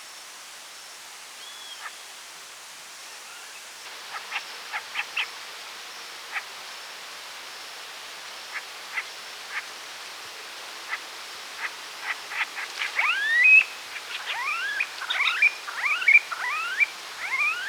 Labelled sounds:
Smooth-billed Ani (Crotophaga ani)